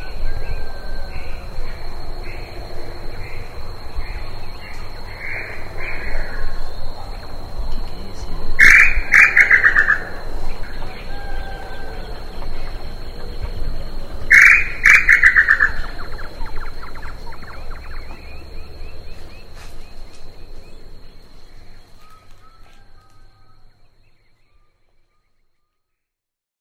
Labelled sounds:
Tataupa Tinamou (Crypturellus tataupa)
- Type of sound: call